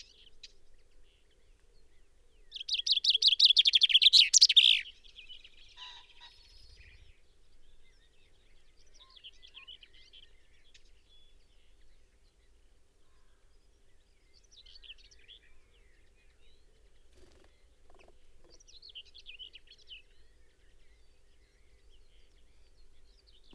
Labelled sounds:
Common Chaffinch (Fringilla coelebs)
- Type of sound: song
- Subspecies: coelebs
- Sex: male
- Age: adult
- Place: Ryedale District (near Helperthorpe), North Yorkshire, England, United Kingdom
- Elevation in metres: 80
- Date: 2023-05-20 06:25